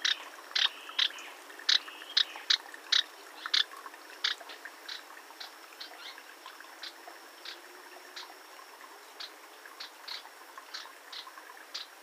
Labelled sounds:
Azara's Spinetail (Synallaxis azarae)
- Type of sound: call